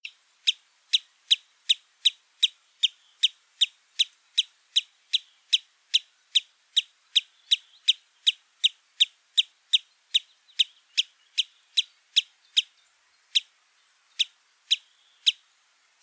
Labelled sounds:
Wood Sandpiper (Tringa glareola)
- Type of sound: alarm call
- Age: adult
- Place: Lierne, Trøndelag, Norway
- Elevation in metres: 340
- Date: 2019-07-06 15:45